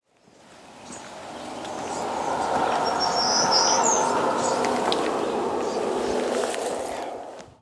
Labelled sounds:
Golden-cheeked Warbler (Setophaga chrysoparia)
- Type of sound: song
- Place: Kerr Wildlife Management Area, Kerr County, Texas, United States
- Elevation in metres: 650
- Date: 2023-05-08 08:56